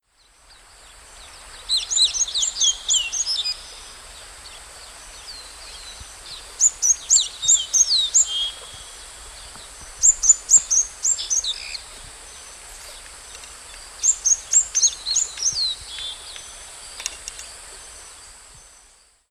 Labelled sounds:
Simeulue Parrot (Psittinus abbotti)
- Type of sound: song
- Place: Teupah Barat, Kabupaten Simeulue, Aceh, Indonesia
- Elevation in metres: 20
- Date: 2017-03-20 10:00